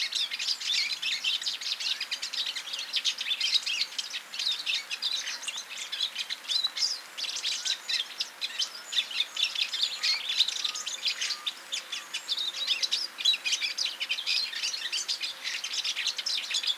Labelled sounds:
Black-chinned Siskin (Spinus barbatus)